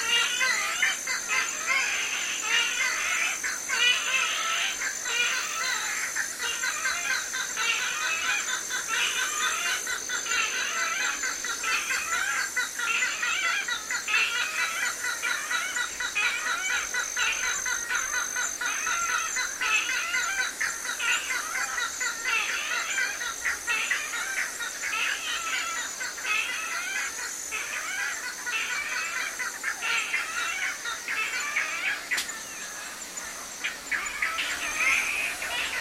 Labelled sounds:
Isabelline Bush-hen (Amaurornis isabellina)
- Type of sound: call